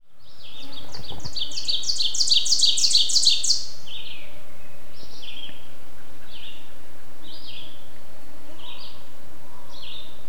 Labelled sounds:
Ovenbird (Seiurus aurocapilla)
- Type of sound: song
- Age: adult
- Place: St Patricks Road pf 179168, Canada
- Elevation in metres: 50
- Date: 2020-06-13 05:46
- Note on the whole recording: SNR: dB(ISO/ITU) Quality B